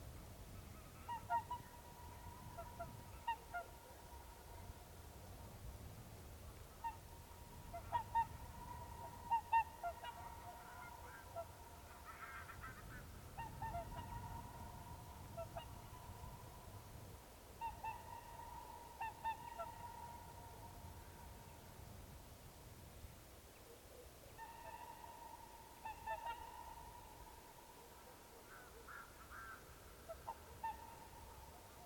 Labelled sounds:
Whooper Swan (Cygnus cygnus)
- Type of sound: flight call
- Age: adult
- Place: Gmina Milicz (near Wrocławice), Milicz County, Lower Silesian Voivodeship, Poland
- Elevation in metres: 110
- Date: 2022-01-24 15:40
- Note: Meadows close to large fish ponds complex. Recorder Zoom H5 + Sennheiser MKE 600. No edit